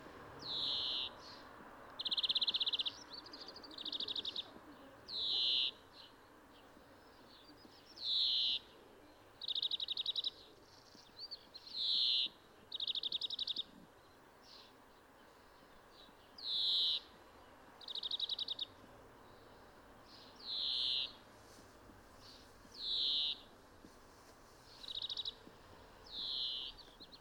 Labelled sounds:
European Greenfinch (Chloris chloris)
- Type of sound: song
- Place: Laloubère, Hautes-Pyrénées, Occitanie, France
- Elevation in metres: 340
- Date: 2019-04-14 16:30